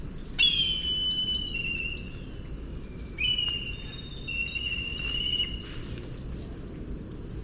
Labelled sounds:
Black Kite (Milvus migrans)
- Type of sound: call
- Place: Toraut, Sulawesi, Indonesia
- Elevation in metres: 240
- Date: 2017-08-02 09:00